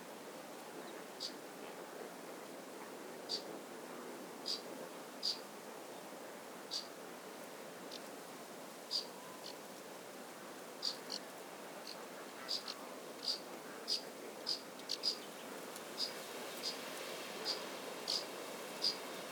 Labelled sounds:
Rock Martin (Ptyonoprogne fuligula)
- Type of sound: flight call